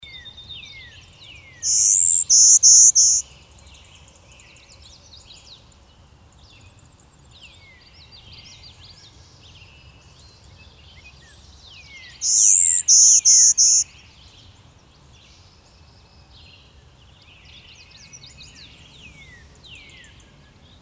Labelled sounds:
Golden-winged Warbler (Vermivora chrysoptera)
- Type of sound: song
- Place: Coberly Sods, Randolph Co., West Virginia, United States
- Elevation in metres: 850
- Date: 2010-05-03 07:30